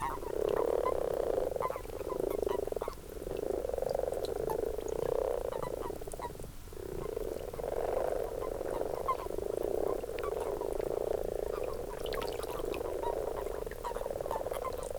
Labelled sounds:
Common Frog (Rana temporaria)
- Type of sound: advertisement call